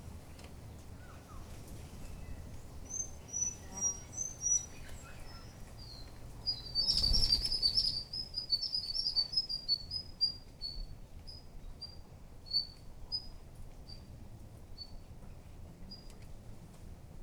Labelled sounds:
Friendly Fantail (Rhipidura albolimbata)
- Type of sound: subsong
- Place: Mount Hagen, Western Highlands Province, Papua New Guinea
- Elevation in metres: 1700
- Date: 2018-12-23 12:00
- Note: Not sure what this is. Could it be friendly fantail?